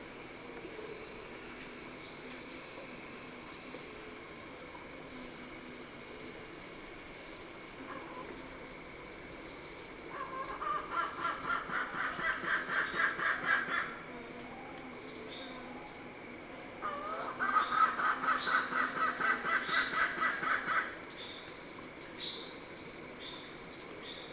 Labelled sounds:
Invisible Rail (Habroptila wallacii)
- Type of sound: song